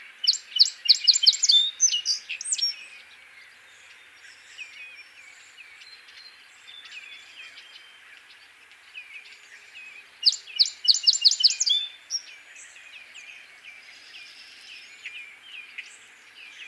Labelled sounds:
Song Sparrow (Melospiza melodia)